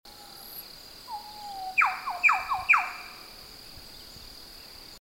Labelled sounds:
Paradise Drongo (Dicrurus megarhynchus)
- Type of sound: song
- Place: New Ireland, Bismarck Archipelago, Papua New Guinea
- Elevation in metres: 900
- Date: 2008-09-06 08:00